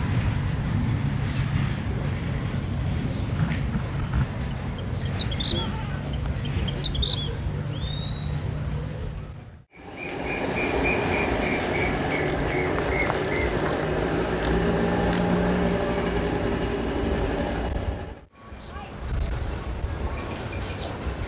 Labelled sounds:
Tumbes Hummingbird (Thaumasius baeri)
- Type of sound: call